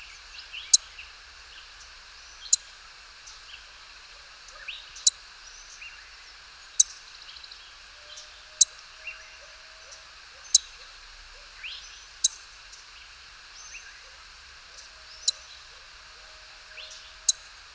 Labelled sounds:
Striped Sparrow (Oriturus superciliosus)
- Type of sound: alarm call
- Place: MX Distrito federal la Loma baja, Mexico
- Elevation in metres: 2400
- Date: 2019-03-17 08:30